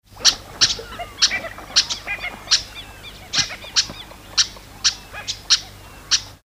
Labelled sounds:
Chestnut-capped Blackbird (Chrysomus ruficapillus)
- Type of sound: call
- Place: Saladillo, Buenos Aires, Argentina